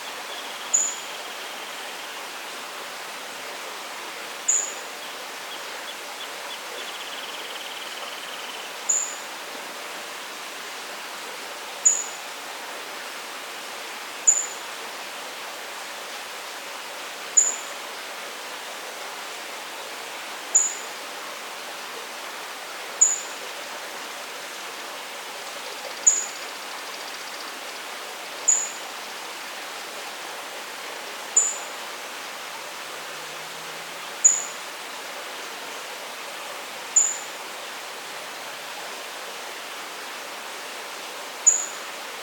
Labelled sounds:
Pacific-slope Flycatcher (Empidonax difficilis)
- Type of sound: call